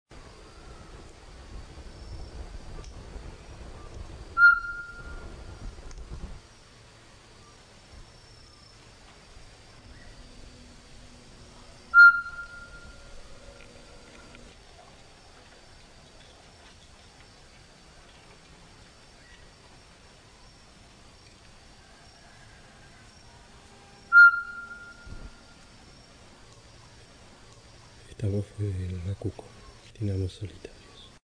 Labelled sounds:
Solitary Tinamou (Tinamus solitarius)
- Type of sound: song
- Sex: male
- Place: Guirá Oga, Puerto Iguazú, Iguazú, Misiónes, Argentina
- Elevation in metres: 240
- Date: 1998-08-09 09:30
- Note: Songs of a captive male tinamou kept in a large cage. Guirá Oga is located in a patch of native forest with many free living birds. Free living female tinamous from the forest were seen visiting this male